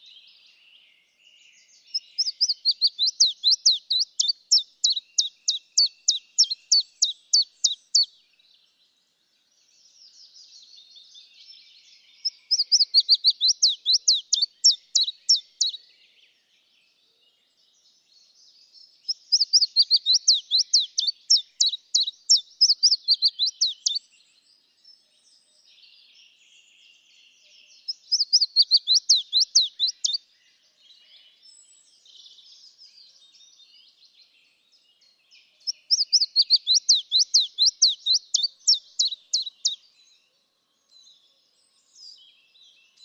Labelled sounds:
Common Chiffchaff (Phylloscopus collybita)